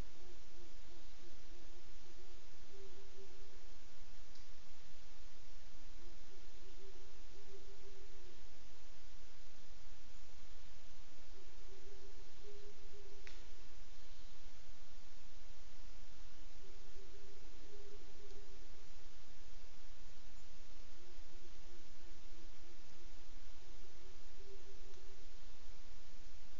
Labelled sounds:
Great Horned Owl (Bubo virginianus)
- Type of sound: song